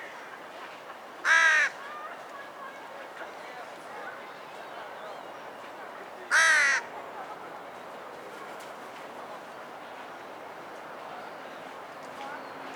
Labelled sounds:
Carrion Crow (Corvus corone)
- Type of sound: call